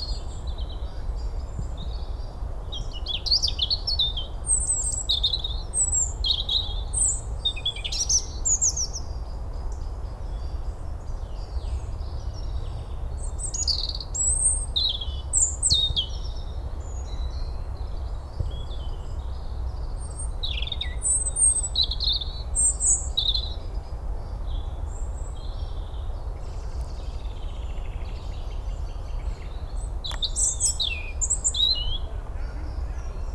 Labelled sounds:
European Robin (Erithacus rubecula)
- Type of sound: song